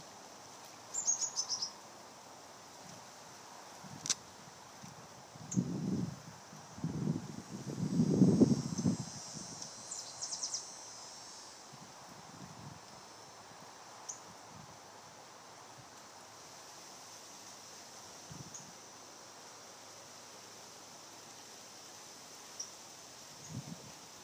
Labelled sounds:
Carolina Chickadee (Poecile carolinensis)
- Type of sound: call
- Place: Palm Beach Gardens, Palm Beach County, Florida, United States
- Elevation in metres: 0
- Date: 2017-11-04 11:00